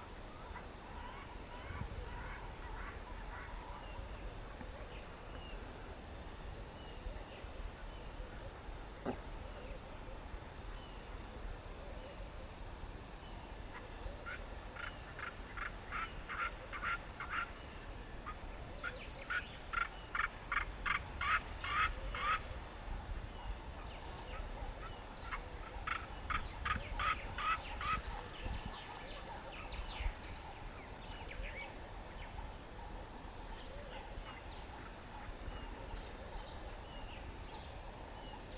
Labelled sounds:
Northern Black Korhaan (Afrotis afraoides)
- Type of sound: call